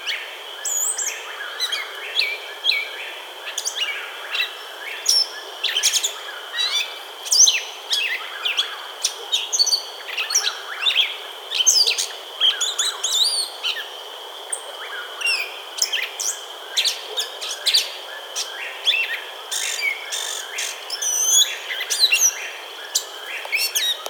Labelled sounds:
Chuck-will's-widow (Antrostomus carolinensis)
- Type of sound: song